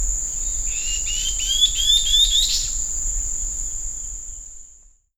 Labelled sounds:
Olivaceous Flatbill (Rhynchocyclus olivaceus)
- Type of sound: song
- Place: Reserva Natural Palmarí, Rio Javarí, AM, Brazil
- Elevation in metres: 80
- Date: 2020-10-05 10:00